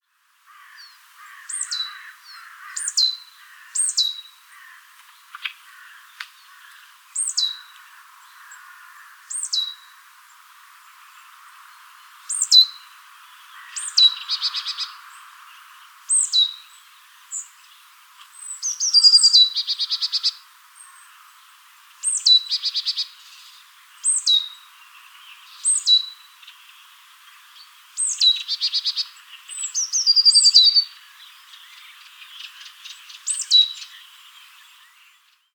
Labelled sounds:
Marsh Tit (Poecile palustris)
- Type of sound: call
- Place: Wiemerstedter Gehoelz, Dithmarschen, Schleswig-Holstein, Germany
- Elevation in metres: 7
- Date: 2012-04-07
- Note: at the rim of a mixed dedicuous forest. Bird not seen (sound trapped), so that Parus major cannot be excluded